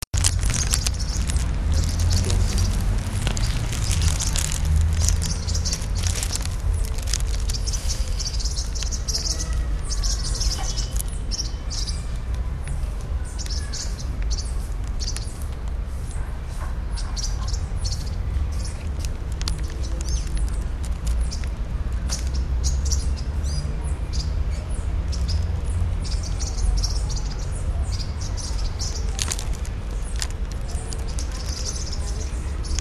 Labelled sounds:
Pacific Parrotlet (Forpus coelestis)
- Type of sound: call
- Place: Lima, grounds of Museo de Historia Natural, Peru
- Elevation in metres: 100
- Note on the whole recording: Apologies for noise. Introduced urban population